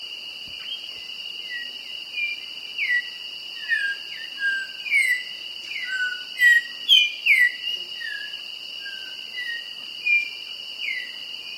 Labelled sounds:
Yellow-backed Oriole (Icterus chrysater)
- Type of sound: song
- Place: Estación Biológica UCA. Jinotega, Nicaragua
- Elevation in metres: 1200
- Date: 2014-11-19 17:00